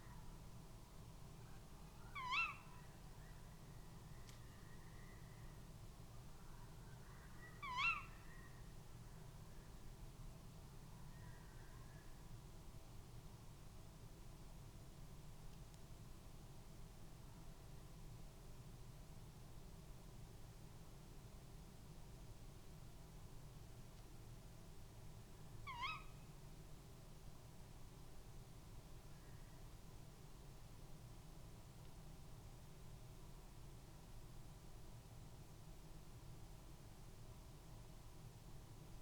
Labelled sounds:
Tawny Owl (Strix aluco)